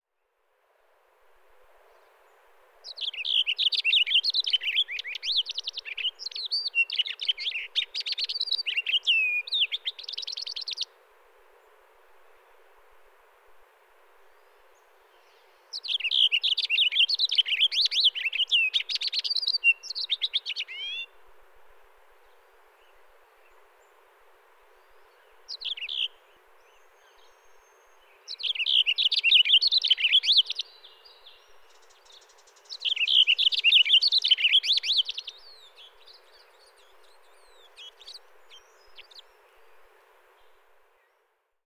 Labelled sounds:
Cassin's Finch (Haemorhous cassinii)
- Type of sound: song
- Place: Buffalo Fork, Bridger-Teton NF, Wyoming, United States
- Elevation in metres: 2114
- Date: 2008-06-07 08:15